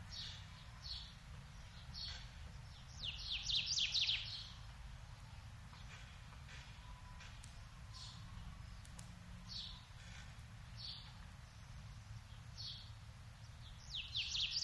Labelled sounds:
House Bunting (Emberiza sahari)
- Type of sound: song